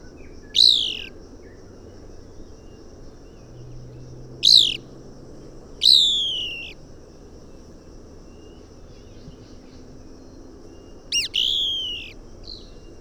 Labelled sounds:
Couch's Kingbird (Tyrannus couchii)
- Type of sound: song
- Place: Chemuyil predio el venado Tulum, Quintana Roo, Mexico
- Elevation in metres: 10
- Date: 2018-06-29 08:30